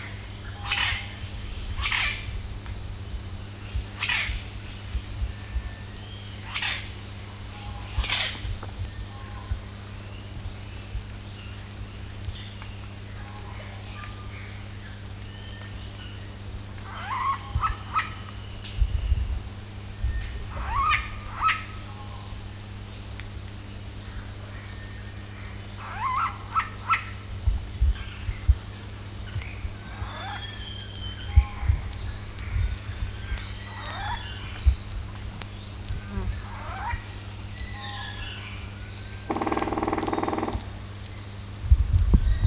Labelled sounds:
Chestnut Woodpecker (Celeus elegans)
- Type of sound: call
- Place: Pantiacolla Lodge, Manu, Madre de Dios, Peru
- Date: 2001-10-09
- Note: Recording (but not sound of interest) edited. series of one call type, then another, then a drum; all given in response to pbk of drum; nat rate, no filters. Habitat: Evergreen lowland forest, Terra firme forest. Ref: PC12B522